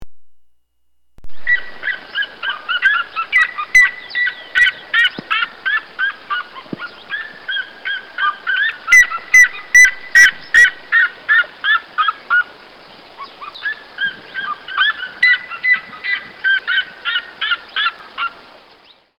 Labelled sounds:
Red-legged Seriema (Cariama cristata)
- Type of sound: song
- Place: Barroca - Serra da Moeda MG, Brazil
- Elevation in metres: 1037
- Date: 2007-02-07